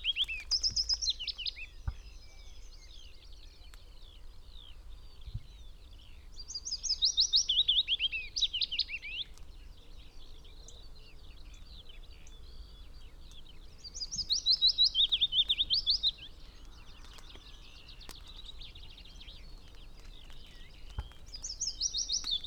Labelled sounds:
Willow Warbler (Phylloscopus trochilus)
- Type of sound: song